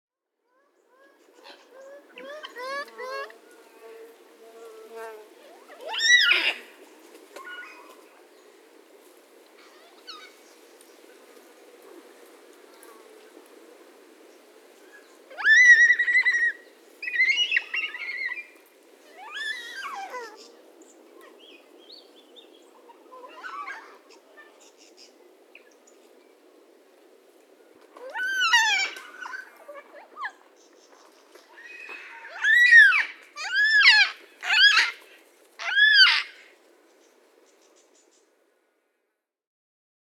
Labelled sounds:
Yellow-tailed Black Cockatoo (Zanda funerea)
- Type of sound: call
- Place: Ansons Bay, Break O'Day Council, Tasmania, Australia
- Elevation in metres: 10
- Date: 2020-11-21 16:30